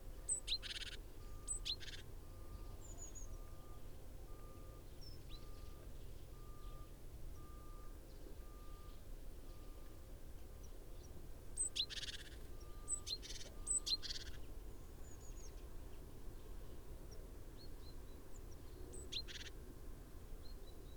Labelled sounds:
Great Tit (Parus major)
- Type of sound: call